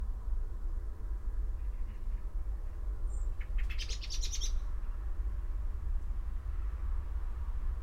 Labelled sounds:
Common Blackbird (Turdus merula)
- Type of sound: alarm call
- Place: Great Britain, North Yorkshire, England, United Kingdom
- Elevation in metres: 30
- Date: 2020-07-30 21:00